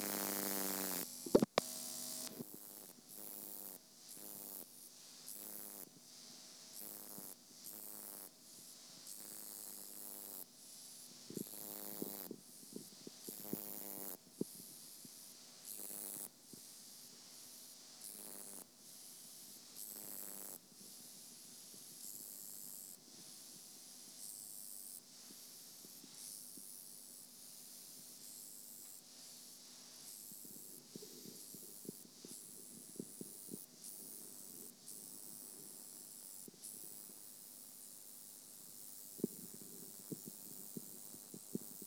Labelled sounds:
Roesel’s Bush-cricket (Roeseliana roeselii)
- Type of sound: calling song